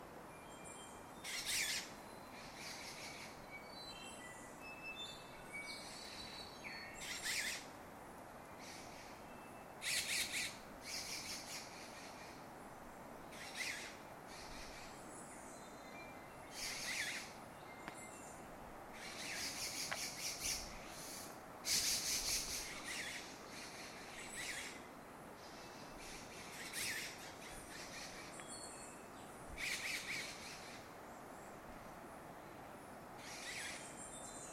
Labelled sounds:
Black-throated Jay (Cyanolyca pumilo)
- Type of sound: call
- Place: Parque Nacional La Tigra, Francisco Morazan, Honduras
- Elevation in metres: 2000
- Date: 2010-09-09